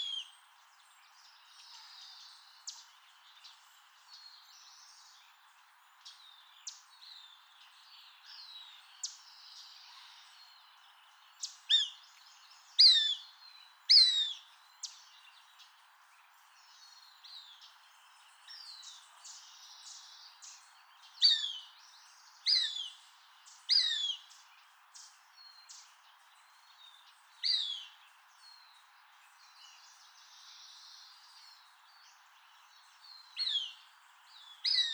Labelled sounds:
Red-shouldered Hawk (Buteo lineatus)
- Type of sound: flight call
- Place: Mission Trails Regional Park (from visitor center to Old Mission Dam area), San Diego, California, United States
- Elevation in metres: 80
- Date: 2011-06-13 06:11